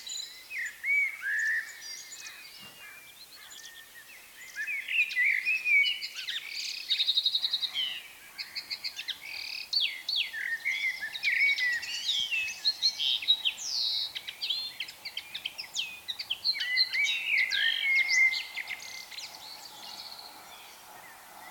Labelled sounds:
Common Linnet (Linaria cannabina)
- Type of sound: song